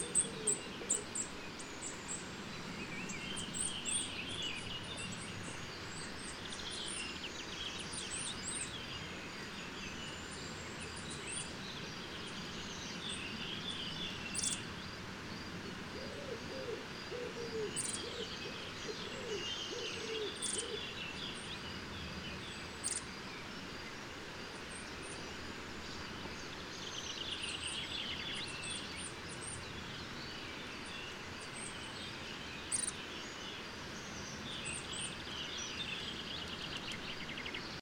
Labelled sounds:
Eurasian Nuthatch (Sitta europaea)
- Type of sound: call